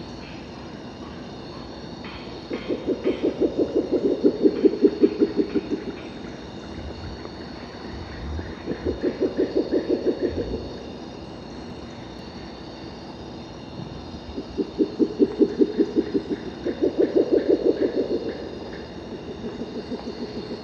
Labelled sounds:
Spectacled Owl (Pulsatrix perspicillata)
- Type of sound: song